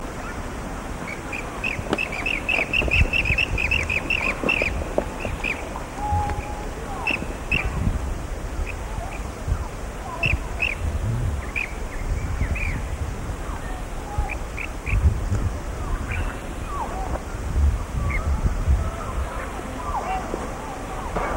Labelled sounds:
Rainbow Bee-eater (Merops ornatus)
- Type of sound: song
- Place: Tangguh, West Papua, Indonesia
- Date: 2002-04-01 16:20